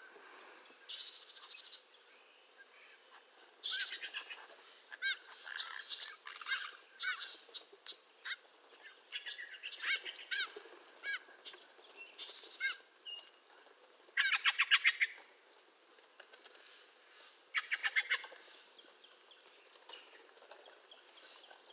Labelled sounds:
Steller's Jay (Cyanocitta stelleri)
- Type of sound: call